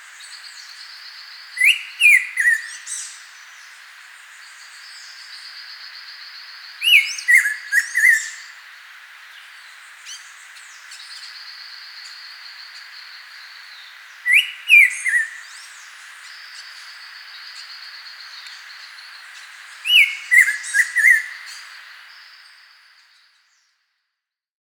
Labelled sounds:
Black-throated Grosbeak (Saltator fuliginosus)
- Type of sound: song